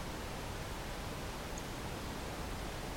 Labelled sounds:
Song Thrush (Turdus philomelos)
- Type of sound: nocturnal flight call
- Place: Great Britain (near Hemel Hempstead), Hertfordshire, England, United Kingdom
- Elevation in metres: 100
- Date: 2020-11-07 01:06